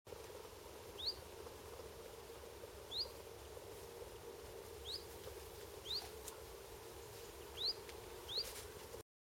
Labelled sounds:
Common Chiffchaff (Phylloscopus collybita)
- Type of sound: call
- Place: Wirral District (near West Kirby), Merseyside, England, United Kingdom
- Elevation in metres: 3
- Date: 2013-09-26 08:30
- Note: Bird seen very well. Looked to be an Eastern Bird. Very brown and buff, though underparts surprisingly strong cinammon buff. Quite strong supercilium and very dark bill/legs. Sounded plaintive and call rises evenly and quickly without the hui-ee inflection of most collybita. Even less like a "tristis pleep". Call 0.138 second in duration, rising from 3050kHz to 4900kHz